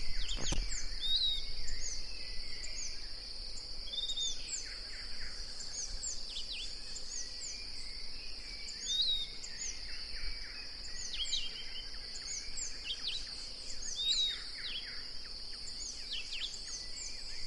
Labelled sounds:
Piratic Flycatcher (Legatus leucophaius)
- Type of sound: song